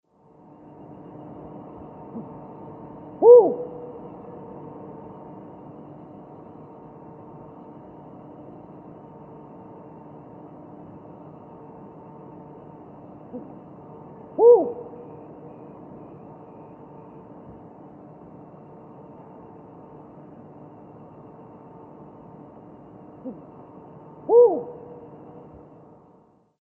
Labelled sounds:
Black-banded Owl (Strix huhula)
- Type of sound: song
- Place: Reserva Tapyta, Caazapa, Paraguay
- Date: 2001-08-01